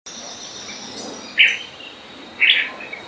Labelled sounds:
Olivaceous Elaenia (Elaenia mesoleuca)
- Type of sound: song
- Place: Curitiba, PR, Brazil
- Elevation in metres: 950
- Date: 2017-11-09 07:21